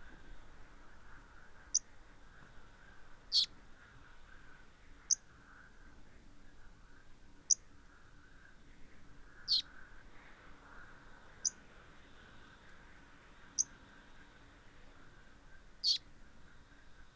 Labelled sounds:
Corn Bunting (Emberiza calandra)
- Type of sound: call